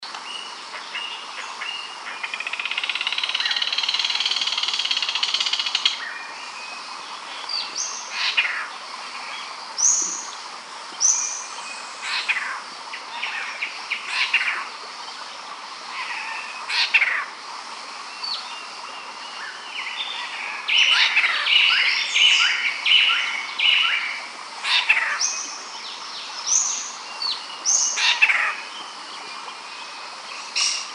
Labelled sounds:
Squirrel Cuckoo (Piaya cayana)
- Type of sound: call, song
- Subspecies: macroura
- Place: Pirapora, MG. Córrego dos Ovos, Brazil
- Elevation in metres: 540
- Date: 1999-12-17 09:20
- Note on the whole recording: Gallery forest in caatinga. last notes of song and calls. These are calls A, C and D in our DVD-ROM 'Birds of Brazil'